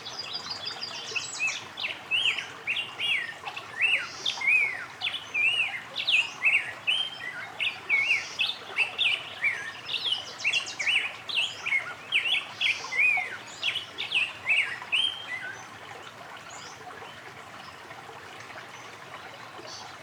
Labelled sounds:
Black-headed Grosbeak (Pheucticus melanocephalus)
- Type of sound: song